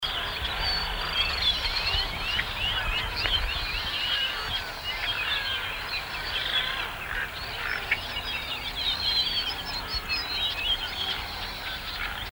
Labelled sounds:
Yellow-hooded Blackbird (Chrysomus icterocephalus)
- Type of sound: song
- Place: Cienaga del Convento (Parque Crocodilia), Vereda El Puerto, Sabanagrande, Atlantico, Colombia
- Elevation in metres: 2
- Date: 2001-05-13 17:00
- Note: Distant birds